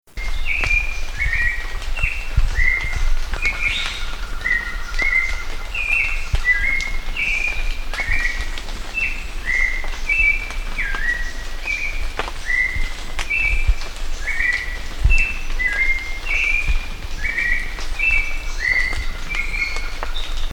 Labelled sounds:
Hauxwell's Thrush (Turdus hauxwelli)
- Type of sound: song
- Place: Pantiacolla Lodge, Manu, Madre de Dios, Peru
- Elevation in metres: 350
- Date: 2003-09-10 16:00